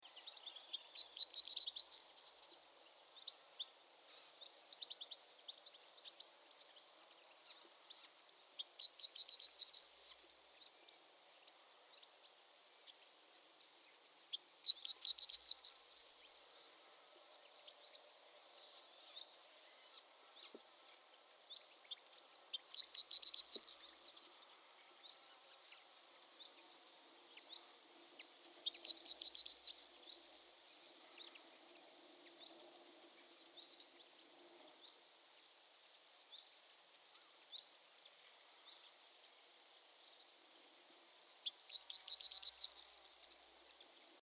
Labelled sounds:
Corn Bunting (Emberiza calandra)
- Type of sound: call, song
- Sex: male
- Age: adult
- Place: Mörbylånga Municipality, Kalmar County, Sweden
- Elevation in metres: 10
- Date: 2022-07-28 08:10
- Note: High pass filter (200 mHz), Notch filter for two problem frequencies (Chord hitting parabola)